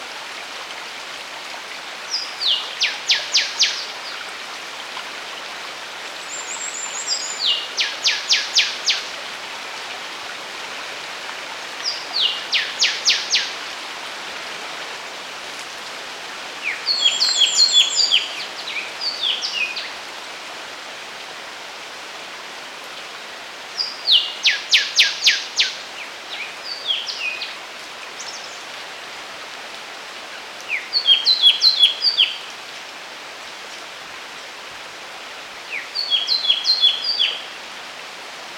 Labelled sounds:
Bornean Whistler (Pachycephala hypoxantha)
- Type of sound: song
- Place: Mount Kinabalu, Mempening Trail, Sabah, Borneo, Malaysia
- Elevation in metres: 1700
- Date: 1982-11-02 14:00
- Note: Two birds above rushing stream